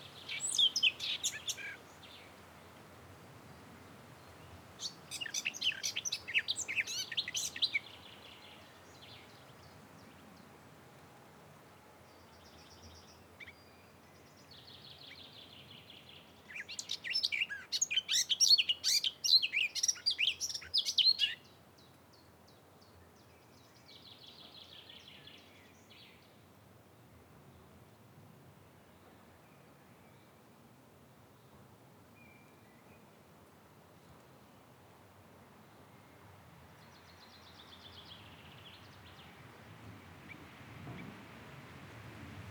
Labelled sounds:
Eurasian Blackcap (Sylvia atricapilla)